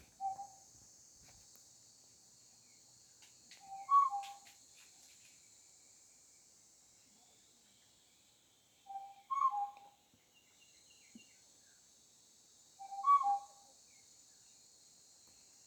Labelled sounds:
Tropical Boubou (Laniarius major)
- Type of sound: call